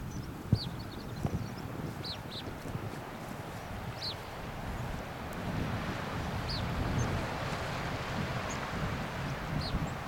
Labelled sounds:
Richard's Pipit (Anthus richardi)
- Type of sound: call, flight call
- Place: Arrondissement de Brest (near Ushant), Finistere, Brittany, France
- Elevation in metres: 10
- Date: 2021-10-14 09:00